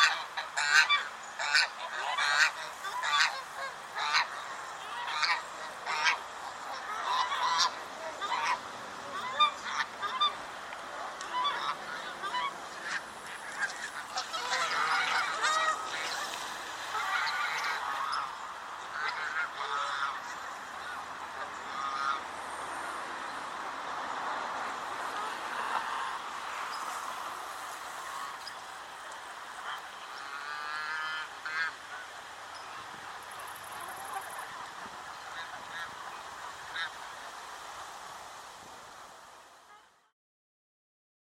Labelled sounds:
Swan Goose (Anser cygnoides)
- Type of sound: call